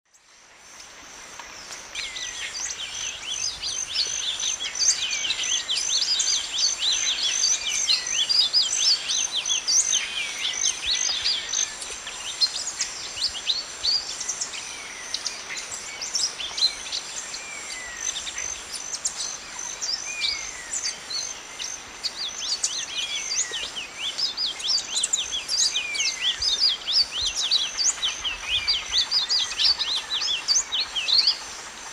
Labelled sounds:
Caqueta Seedeater (Sporophila murallae)
- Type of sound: call, song
- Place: Sucumbíos: 'La Selva Jungle Lodge', n bank Río Napo, Ecuador
- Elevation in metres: 220